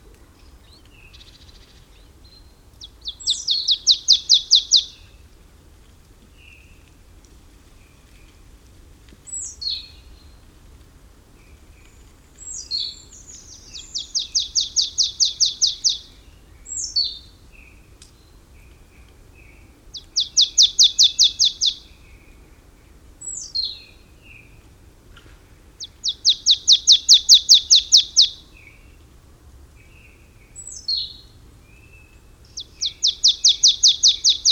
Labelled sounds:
Marsh Tit (Poecile palustris)
- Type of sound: song